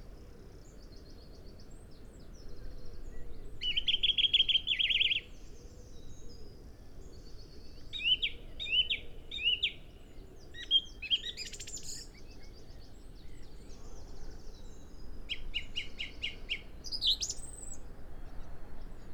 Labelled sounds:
Song Thrush (Turdus philomelos)
- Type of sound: song